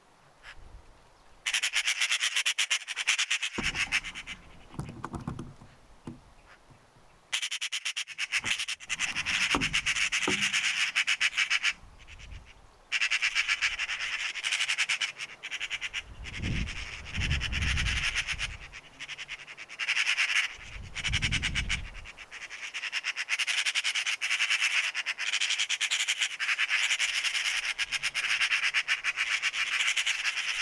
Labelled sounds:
Eurasian Magpie (Pica pica)
- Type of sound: call